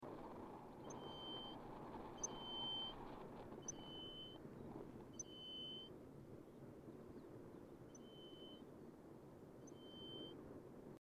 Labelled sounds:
Bar-tailed Lark (Ammomanes cinctura)
- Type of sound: song
- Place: Al Madinah Province, Saudi Arabia
- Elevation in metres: 40
- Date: 2018-11-12 16:00